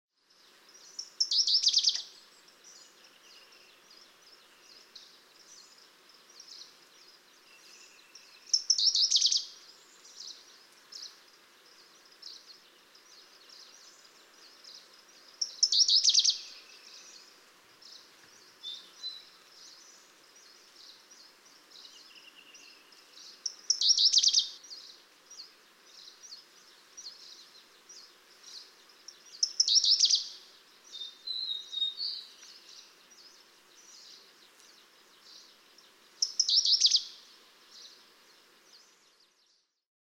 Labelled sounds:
Yellow-streaked Warbler (Phylloscopus armandii)
- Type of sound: song
- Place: Beishan National Forest Park, Qinghai, China
- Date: 2019-07-07 10:00